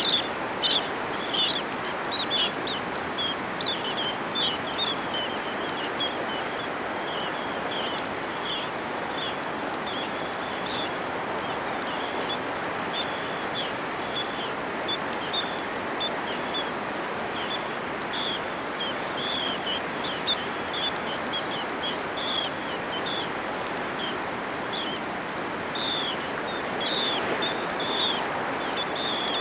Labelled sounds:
Dunlin (Calidris alpina)